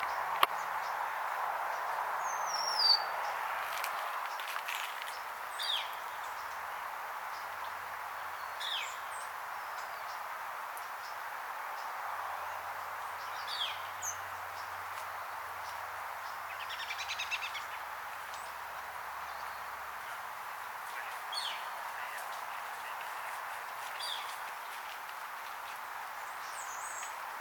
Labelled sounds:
Northern Flicker (Colaptes auratus)
- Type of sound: call
- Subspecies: cafer
- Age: adult
- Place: Vancouver Island (near Victoria), Capital, British Columbia, Canada
- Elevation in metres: 20
- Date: 2021-09-27 17:20
- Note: Calls from single individual at top of tree, about 8 meters above ground